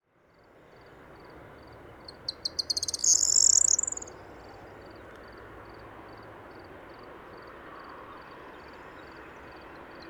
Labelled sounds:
Corn Bunting (Emberiza calandra)
- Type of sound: song
- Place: Krywlany, Białystok, Podlaskie Voivodeship, Poland
- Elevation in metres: 150
- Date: 2022-06-06 21:00